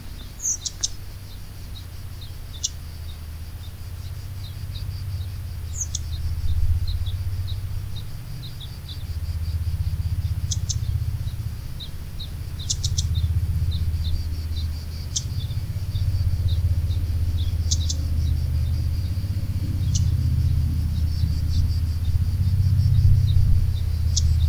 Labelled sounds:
Mediterranean Flycatcher (Muscicapa tyrrhenica)
- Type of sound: alarm call, call
- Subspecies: tyrrhenica
- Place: Lipari (near Filicudi Porto), Provincia di Messina, Sicilia, Italy
- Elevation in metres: 220
- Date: 2021-07-16 08:55